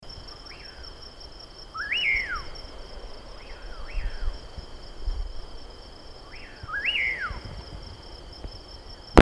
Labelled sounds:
Pauraque (Nyctidromus albicollis)
- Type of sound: song
- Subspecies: insularis
- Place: Puerto Balleto, San Blas, Nayarit, Mexico
- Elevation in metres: 260
- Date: 2023-05-26 21:00